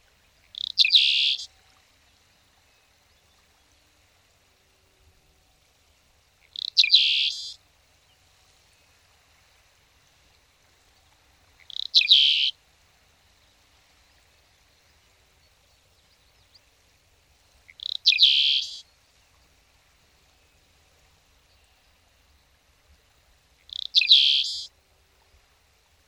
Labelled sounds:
Seaside Sparrow (Ammospiza maritima)
- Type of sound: song